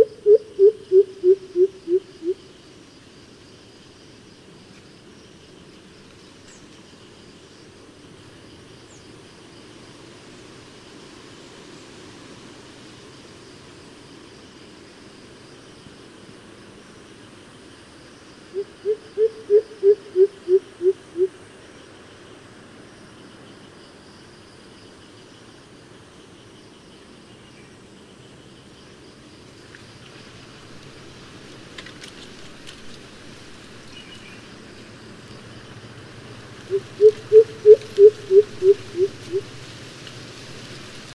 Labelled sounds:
Andaman Coucal (Centropus andamanensis)
- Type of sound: song